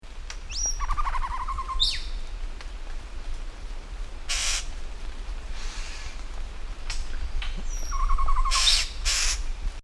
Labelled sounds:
Bower's Shrikethrush (Colluricincla boweri)
- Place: Mt Lewis, Atherton Tableland, Qld, Australia
- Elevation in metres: 1000